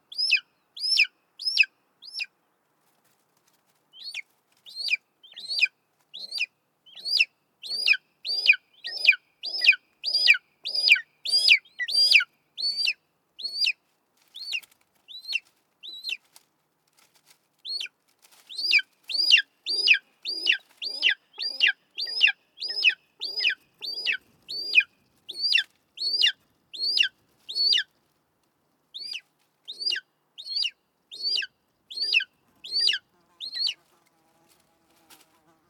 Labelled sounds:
Golden Eagle (Aquila chrysaetos)